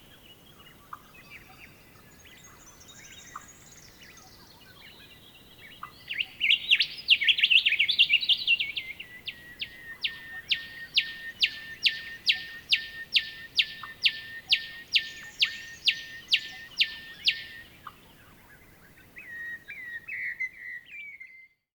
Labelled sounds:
Rufous Whistler (Pachycephala rufiventris)
- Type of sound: dawn song